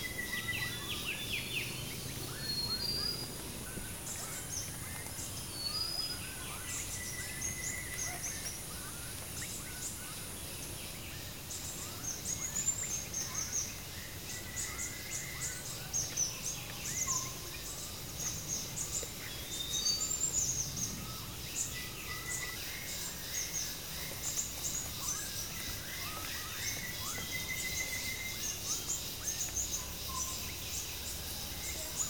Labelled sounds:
Malayan Partridge (Arborophila campbelli)
- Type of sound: call